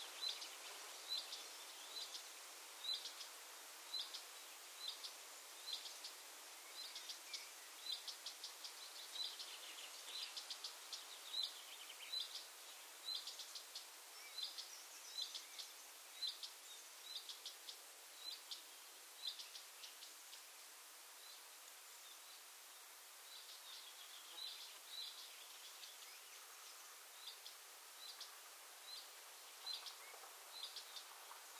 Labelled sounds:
Common Redstart (Phoenicurus phoenicurus)
- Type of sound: call